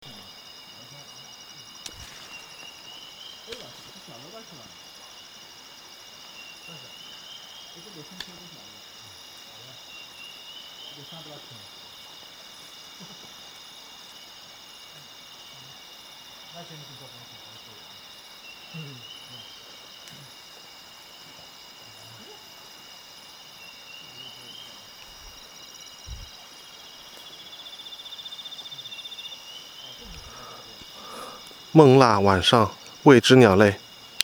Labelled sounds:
Square-tailed Drongo-Cuckoo (Surniculus lugubris)
- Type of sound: song
- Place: Xishuangbanna Daizuzizhizhou, Yunnan Sheng, China
- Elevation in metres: 650
- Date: 2017-04-26 23:00
- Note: singing at night, very regular